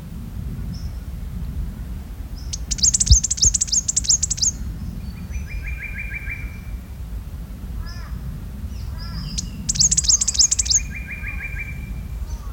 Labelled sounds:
Buff-rumped Thornbill (Acanthiza reguloides)